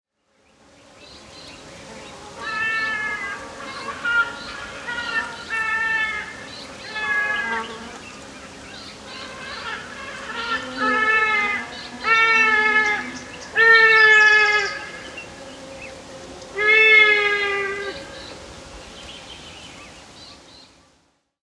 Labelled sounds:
Trumpeter Hornbill (Bycanistes bucinator)
- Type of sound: call
- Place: Kafue National Park, Zambia
- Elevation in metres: 1100
- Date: 2023-08-25 07:00